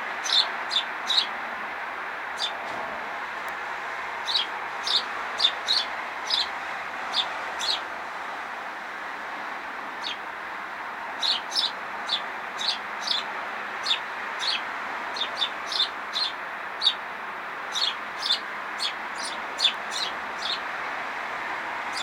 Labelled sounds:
House Sparrow (Passer domesticus)
- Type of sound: call